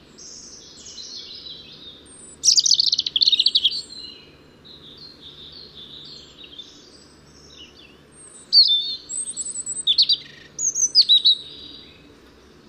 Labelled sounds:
European Robin (Erithacus rubecula)
- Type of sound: song